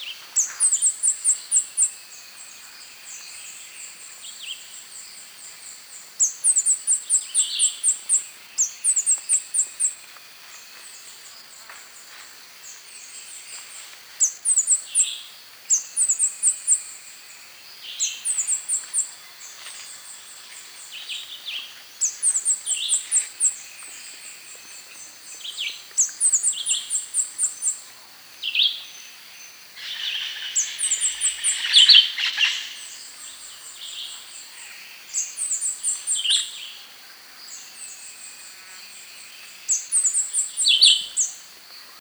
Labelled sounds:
White-chinned Sapphire (Chlorestes cyanus)
- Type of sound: song